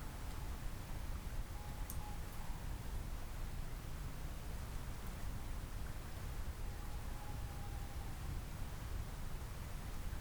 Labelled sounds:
Tawny Owl (Strix aluco)
- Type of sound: song